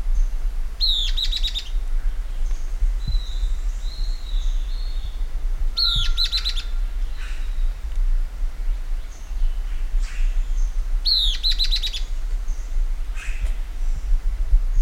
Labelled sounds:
Euler's Flycatcher (Lathrotriccus euleri)
- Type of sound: song